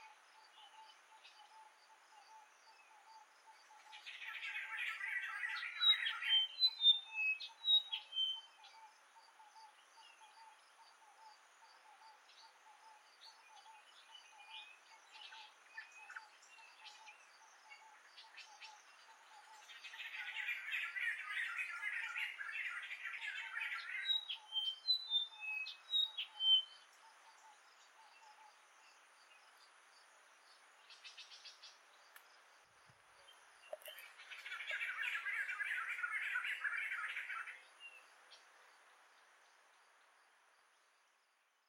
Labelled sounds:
Yellow-throated Leaflove (Atimastillas flavicollis)
- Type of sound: song